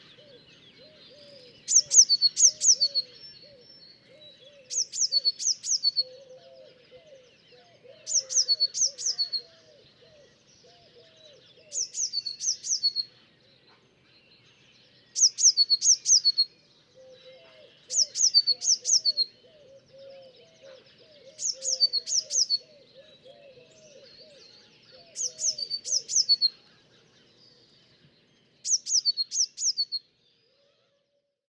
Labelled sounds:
Eurasian Blue Tit (Cyanistes caeruleus)
- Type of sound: song
- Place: Arrondissement de Montbard (near Magny-la-Ville), Côte-d'Or, Bourgogne-Franche-Comté, France
- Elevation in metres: 340
- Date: 2020-03-19 10:16